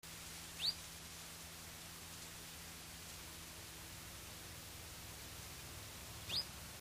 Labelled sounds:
Common Chiffchaff (Phylloscopus collybita)
- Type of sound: call
- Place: brazo del este, sevilla, andalucía, Spain
- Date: 2015-11-13